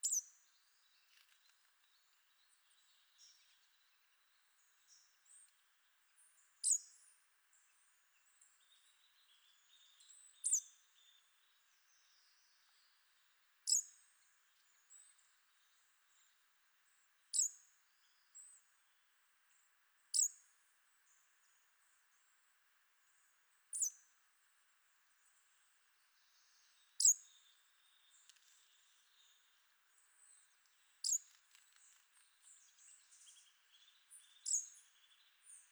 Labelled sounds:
Red Warbler (Cardellina rubra)
- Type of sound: call